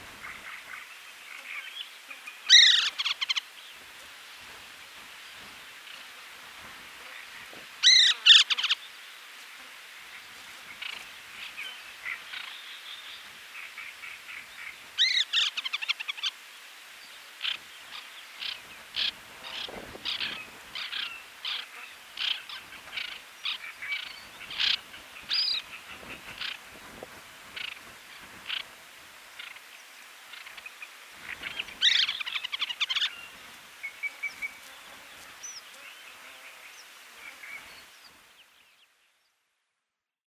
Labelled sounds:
Pallid Harrier (Circus macrourus)
- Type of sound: call